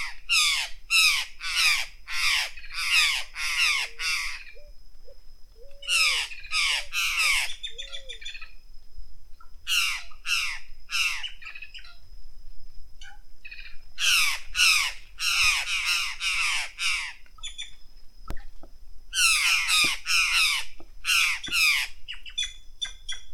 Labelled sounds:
Curl-crested Jay (Cyanocorax cristatellus)